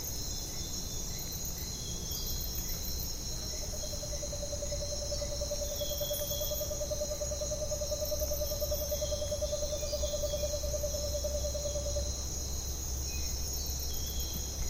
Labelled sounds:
Tawny-bellied Screech Owl (Megascops watsonii)
- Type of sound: song
- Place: Iracema Falls, Presidente Figuereido, AM, Brazil
- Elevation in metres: 120
- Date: 2015-07-12 05:00
- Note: in terra firme forest